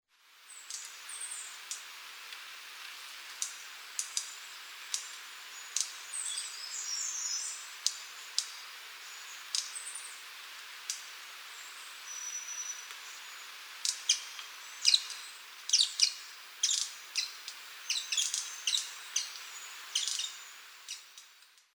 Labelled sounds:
Rufous-headed Pygmy Tyrant (Pseudotriccus ruficeps)
- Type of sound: call
- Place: Napo: upper Cordillera de los Huacamayos, Ecuador
- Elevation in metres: 2200